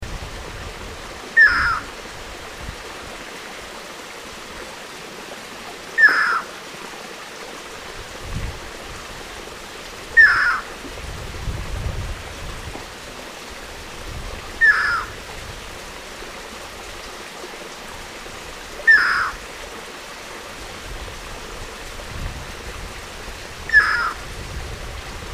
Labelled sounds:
Chestnut-crowned Antpitta (Grallaria ruficapilla)
- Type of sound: call
- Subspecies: interior
- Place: between Abra Barro Negro and Balsas, Peru
- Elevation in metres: 2850